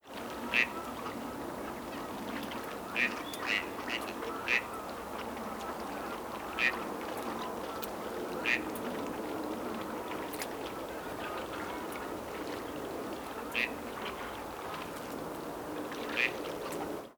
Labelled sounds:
Gadwall (Mareca strepera)
- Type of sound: call
- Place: Unterer Knappensee Nature Reserve (near Hungen), Gießen, Hessen, Germany
- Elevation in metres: 130
- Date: 2022-12-10 10:00